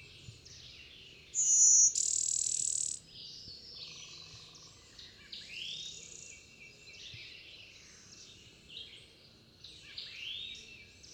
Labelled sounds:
White-eyed Vireo (Vireo griseus)
- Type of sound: song